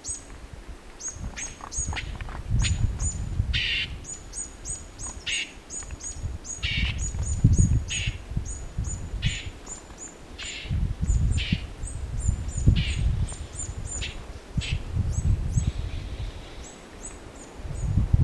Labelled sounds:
Bewick's Wren (Thryomanes bewickii)
- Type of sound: alarm call